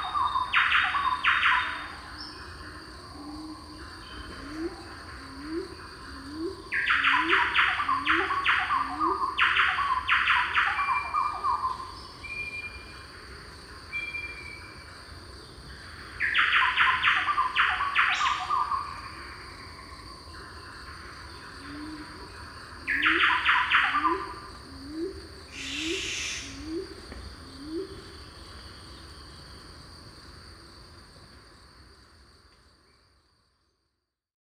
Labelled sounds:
Chowchilla (Orthonyx spaldingii)
- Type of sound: song